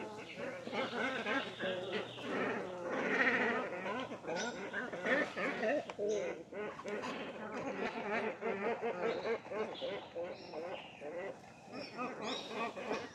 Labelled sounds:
Great Cormorant (Phalacrocorax carbo)
- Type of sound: call